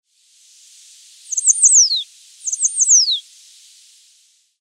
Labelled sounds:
Band-tailed Sierra Finch (Porphyrospiza alaudina)
- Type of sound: song
- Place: La Cumbre, Cordoba, Argentina
- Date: 2007-08-02